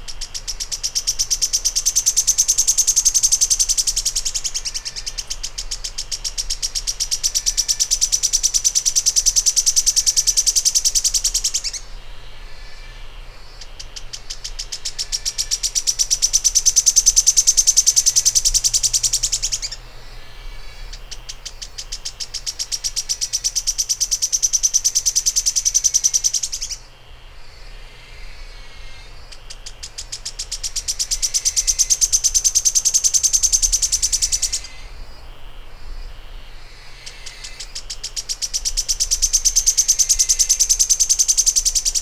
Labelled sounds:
Sharp-tailed Streamcreeper (Lochmias nematura)